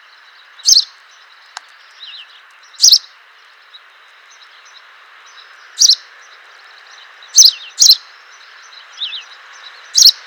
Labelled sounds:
House Sparrow (Passer domesticus)
- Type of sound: song